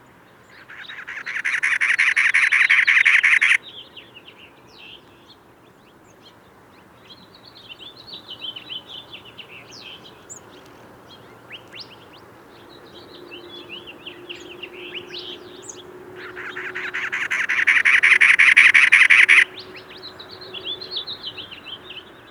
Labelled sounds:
Cactus Wren (Campylorhynchus brunneicapillus)
- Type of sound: song
- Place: Hereford, Cochise County, Arizona, United States
- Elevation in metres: 1500
- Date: 2020-01-17 07:30